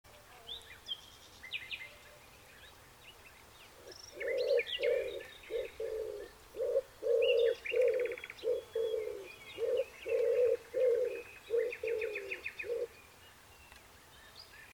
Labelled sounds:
Common Wood Pigeon (Columba palumbus)
- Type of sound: song
- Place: río jándula, sierra de andújar, jaén, andalucía, Spain
- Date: 2017-05-16